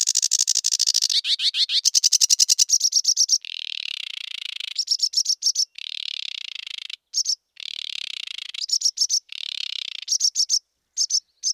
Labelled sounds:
Sedge Warbler (Acrocephalus schoenobaenus)
- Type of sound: song